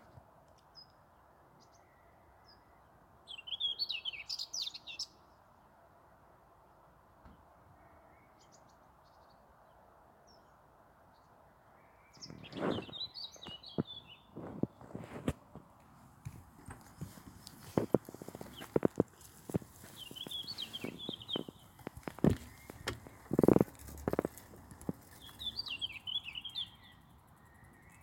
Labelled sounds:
Common Whitethroat (Curruca communis)
- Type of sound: song